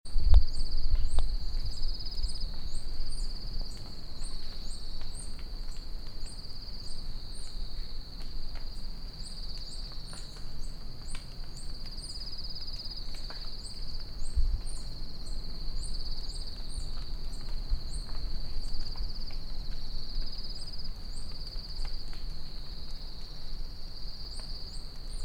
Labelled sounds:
Grey-chinned Hermit (Phaethornis griseogularis)
- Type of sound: song
- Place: Bosques de Bavaria, Villavicencio, Meta, Colombia
- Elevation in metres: 650
- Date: 2017-11-11 15:00
- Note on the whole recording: Individuo cantando dentro de sotobosque denso en borde de carretera. Hay otros dos individuos vocalizando en un radio de 30 m